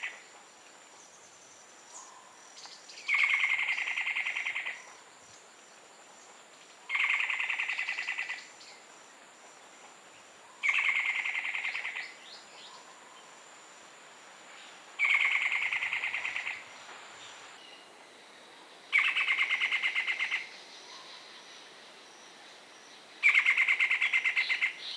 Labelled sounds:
Goeldi's Antbird (Percnostola goeldii)
- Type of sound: alarm call